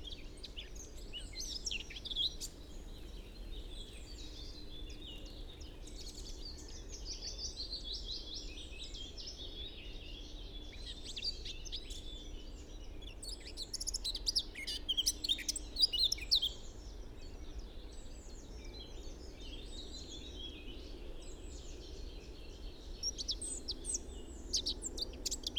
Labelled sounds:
Eurasian Blackcap (Sylvia atricapilla)
- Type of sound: song